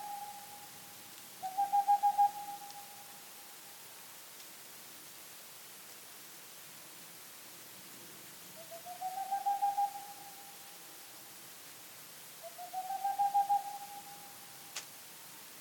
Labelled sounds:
Boreal Owl (Aegolius funereus)
- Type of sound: song